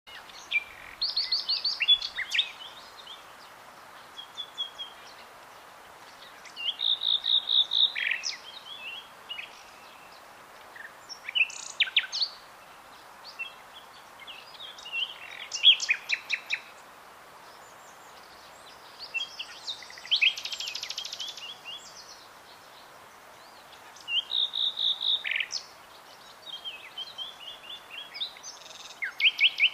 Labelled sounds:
Common Nightingale (Luscinia megarhynchos)
- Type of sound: song
- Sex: male
- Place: observatorio de la rocina, el rocío, huelva, andalucía, Spain
- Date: 2015-05-26
- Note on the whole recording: En este observatorio hay una serie de senderos que transcurren por una especie de compendio de todos los ecosistemas de la zona. hay pinares, que por cierto tienen muchas ramas secas que al moverse3 con el viento emiten un lúgubre castañeteo, bosque mediterréno, praderas abiertas y también un arroyo con vegetación cruzado por un puente. Además hay varios observatorios en unas cuantas lagunas